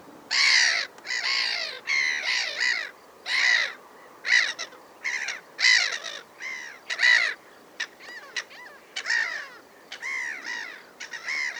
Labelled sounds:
Black-headed Gull (Chroicocephalus ridibundus)
- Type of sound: flight call
- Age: adult
- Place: Daviaud - Lim011, France
- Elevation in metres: 0
- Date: 2023-04-19 17:49